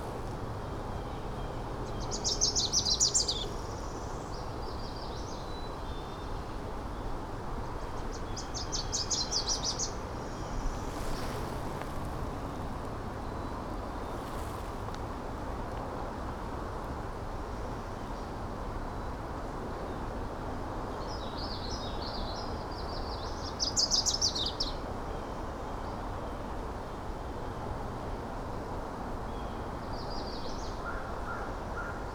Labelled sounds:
Wilson's Warbler (Cardellina pusilla)
- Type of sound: song